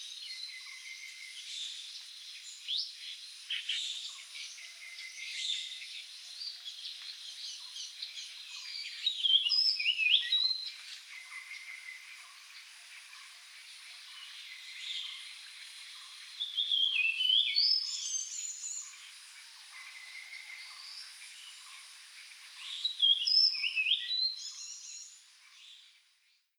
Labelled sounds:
Mountain Fulvetta (Alcippe peracensis)
- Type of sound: song